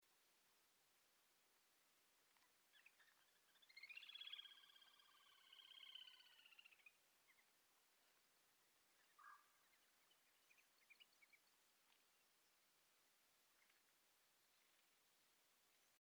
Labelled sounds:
Little Grebe (Tachybaptus ruficollis)
- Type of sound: song
- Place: Hengsha Island, Shanghai, Chongming, China
- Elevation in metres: 0
- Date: 2019-04-11 09:00
- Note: breeding area